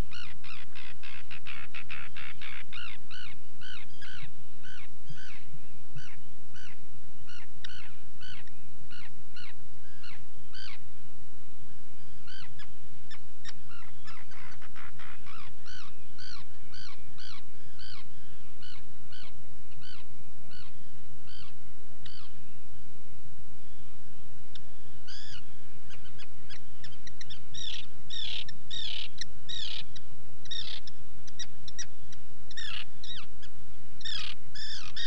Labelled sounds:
Common Tern (Sterna hirundo)
- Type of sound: flight call